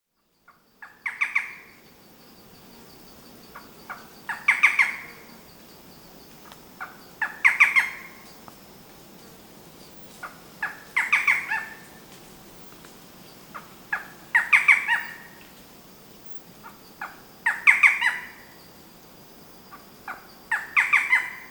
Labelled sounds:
Barred Forest Falcon (Micrastur ruficollis)
- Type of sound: canto
- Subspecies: ruficollis
- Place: Matinha boa perto de Poções, Brazil
- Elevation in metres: 920
- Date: 2018-02-26 17:05